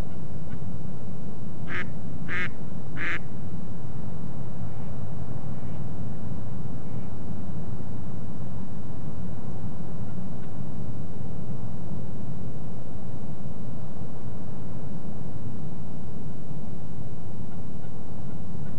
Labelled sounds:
Mallard (Anas platyrhynchos)
- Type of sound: nocturnal flight call